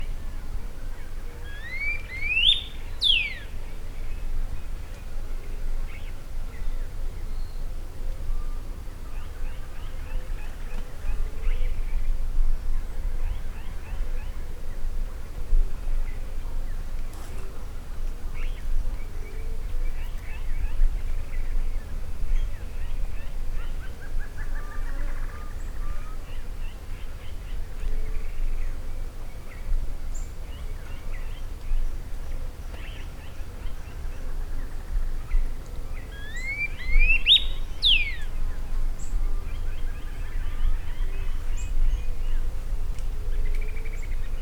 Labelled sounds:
Pale-bellied Mourner (Rhytipterna immunda)
- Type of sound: song
- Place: Margem esquerda rio Tocantins, Porto Nacional - TO, Brazil
- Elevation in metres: 270
- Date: 2011-08-14 08:00
- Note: Vegetation of campina, Soil of sand. Together Marcelo Barbosa. Record submitted to RBO